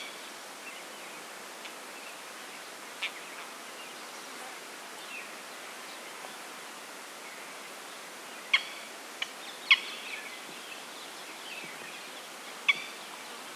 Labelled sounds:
White-tailed Tropicbird (Phaethon lepturus)
- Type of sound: flight call